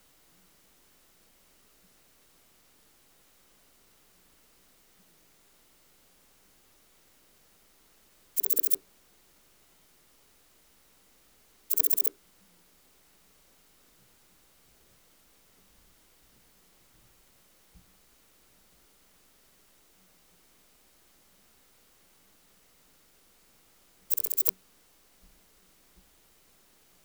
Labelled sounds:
Graceful Bush-cricket (Pachytrachis gracilis)
- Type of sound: calling song